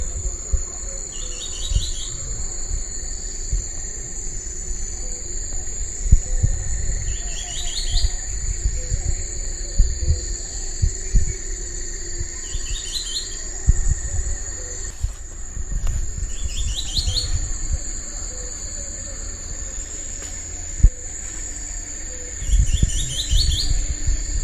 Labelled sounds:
Wedge-billed Woodcreeper (Glyphorynchus spirurus)
- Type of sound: song
- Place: Allpahuayo-Mishana Reserve, Loreto, Peru
- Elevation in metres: 100
- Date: 2006-10-11 09:00